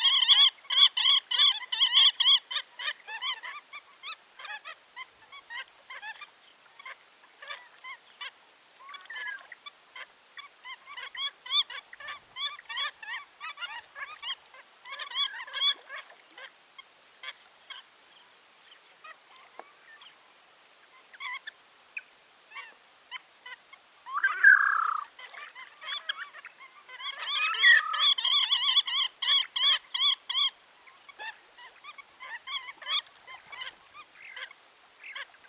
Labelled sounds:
Hooded Grebe (Podiceps gallardoi)